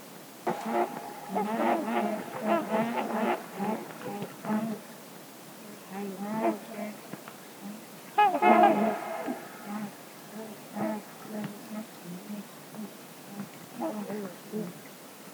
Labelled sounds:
Trumpeter Swan (Cygnus buccinator)
- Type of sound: call
- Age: adult
- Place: Conners Lake, Okanogan County, Washington, United States
- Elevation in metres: 460
- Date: 2021-03-30 21:18
- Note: Birds floating in small lake after dark softly chattering